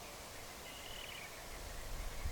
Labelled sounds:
Water Rail (Rallus aquaticus)
- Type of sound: nocturnal flight call
- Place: Arrondissement de Poitiers (near Liniers), Vienne, Nouvelle-Aquitaine, France
- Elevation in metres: 130
- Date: 2022-03-30 00:30